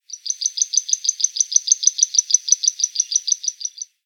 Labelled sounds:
Black-chested Prinia (Prinia flavicans)
- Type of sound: call
- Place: City of Matlosana, Southern DC, North West, South Africa
- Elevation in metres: 1400
- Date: 2019-12-28 07:00
- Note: Calling from thornveld